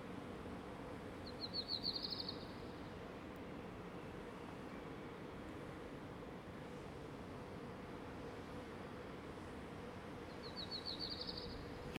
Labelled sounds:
Black Redstart (Phoenicurus ochruros)
- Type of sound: song